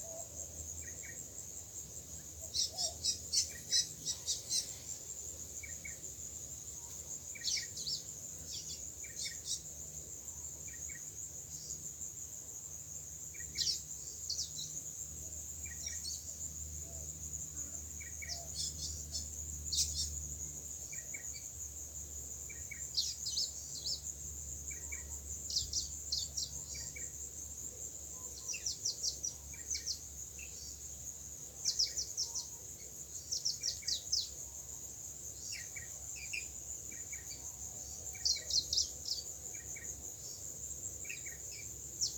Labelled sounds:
Red-headed Myzomela (Myzomela erythrocephala)
- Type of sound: song
- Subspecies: erythrocephala
- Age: adult
- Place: Moth Block (Casuarina Coastal Reserve Land Care Group) (near Tiwi), Darwin Municipality, Northern Territory, Australia
- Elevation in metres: 10
- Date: 2022-04-30 11:08